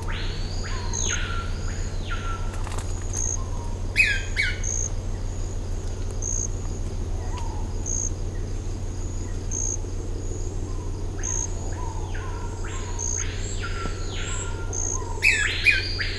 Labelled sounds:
Brownish Twistwing (Cnipodectes subbrunneus)